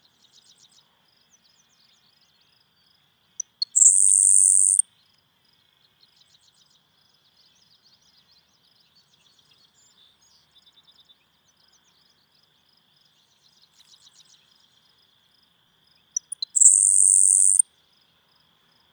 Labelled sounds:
Grasshopper Sparrow (Ammodramus savannarum)
- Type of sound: song